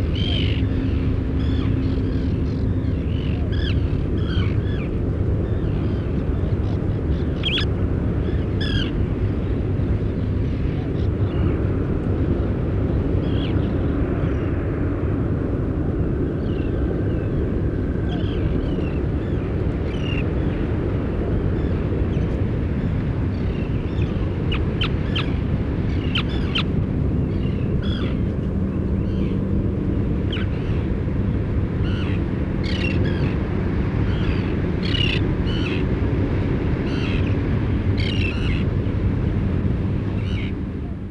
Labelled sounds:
Semipalmated Plover (Charadrius semipalmatus)
- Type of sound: call